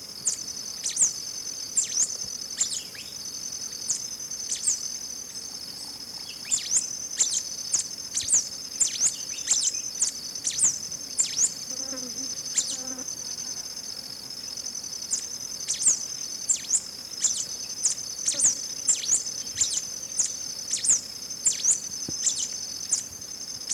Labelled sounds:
Black-capped Warbling Finch (Microspingus melanoleucus)
- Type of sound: song